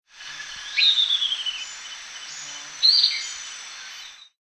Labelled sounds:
Black-billed Flycatcher (Aphanotriccus audax)
- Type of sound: call
- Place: RNA El Paujil, Santander, Colombia
- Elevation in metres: 310
- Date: 2011-02-03 06:15